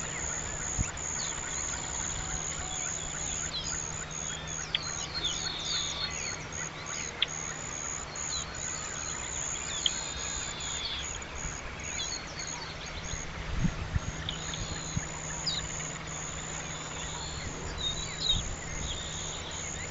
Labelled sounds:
Rusty-flanked Crake (Laterallus levraudi)